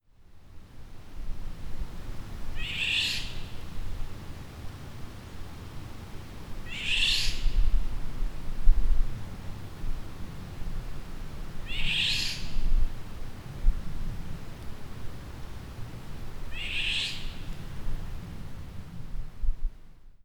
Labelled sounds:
Eurasian Golden Oriole (Oriolus oriolus)
- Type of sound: call
- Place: Tychy, Mikołów County, śląskie, Poland
- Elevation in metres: 300
- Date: 2019-07-07 10:46